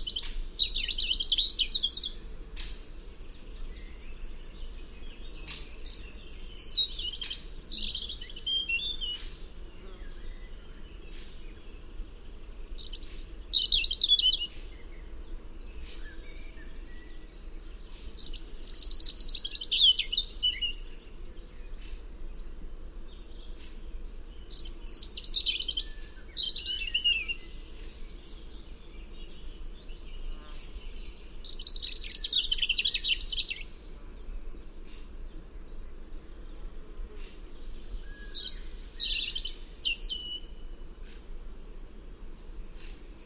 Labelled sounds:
European Robin (Erithacus rubecula)
- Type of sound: song